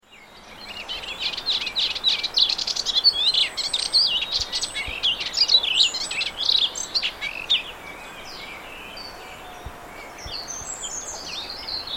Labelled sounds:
Melodious Warbler (Hippolais polyglotta)
- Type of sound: song
- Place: Sisalde, Ames, A Coruña, Galicia, Spain
- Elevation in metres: 30
- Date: 2021-05-09 11:00